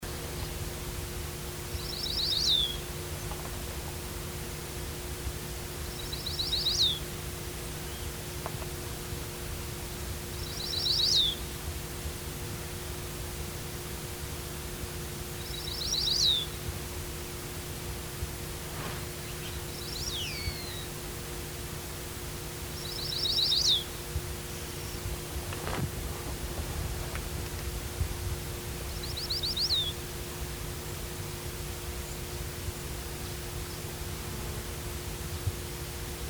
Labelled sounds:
Plumbeous Sierra Finch (Geospizopsis unicolor)
- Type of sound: call
- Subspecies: tucumana
- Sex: male
- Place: Salta: Finca El Candado, Argentina
- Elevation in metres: 2920
- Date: 2009-03-27 09:20
- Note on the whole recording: Entirely different song from in Ecuador and N Bolivia and did not respond at all to their song but strongly to its own!!! Tape ref. B 234-246